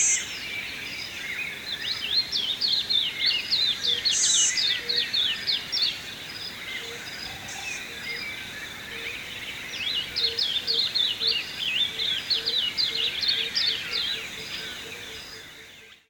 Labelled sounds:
Southern Yellow White-eye (Zosterops anderssoni)